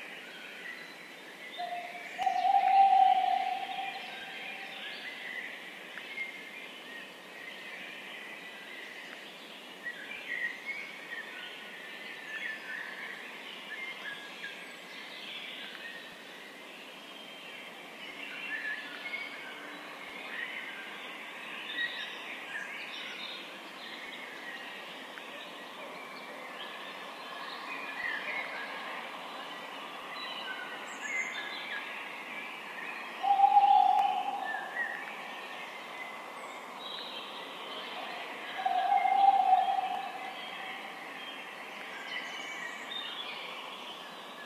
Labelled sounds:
Tawny Owl (Strix aluco)
- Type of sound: song